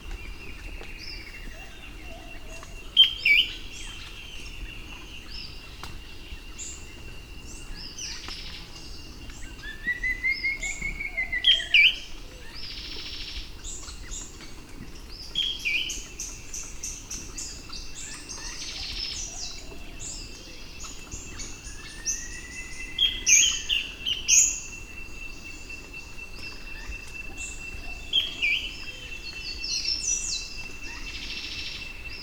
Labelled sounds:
Ferruginous Antbird (Drymophila ferruginea)
- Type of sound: song